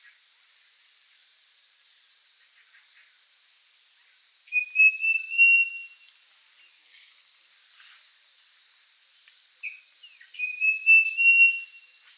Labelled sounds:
Scaly-breasted Illadopsis (Illadopsis albipectus)
- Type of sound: song